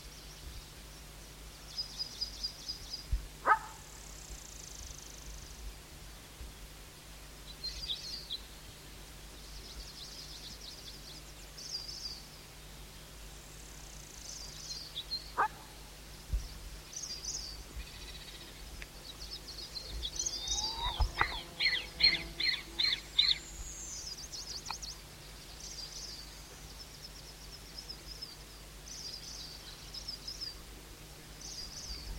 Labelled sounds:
White Eared Pheasant (Crossoptilon crossoptilon)
- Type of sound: call